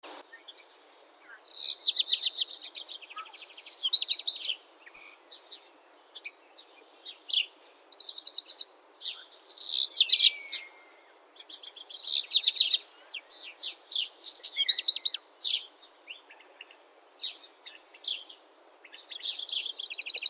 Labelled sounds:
Black Redstart (Phoenicurus ochruros)
- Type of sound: song
- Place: Bobingen / Schwettinger -in Bayern, Germany
- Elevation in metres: 516
- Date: 2018-05-09
- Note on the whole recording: in village-habitat in a residential area (near my home Kursana). this area is with well lay out gardens, ways ...and at all beautyfull nature. place: (( KUSAvillagEhoMeWALK-001-A )) . day/time: >Wednesday09.05.2019-- ? a clock.MEZ ( [ birWALK!!-maJUs-2018 ]) . all birds this little walk-tour now... hear here . all little walk-tours... month: 05 year: 2018 hear here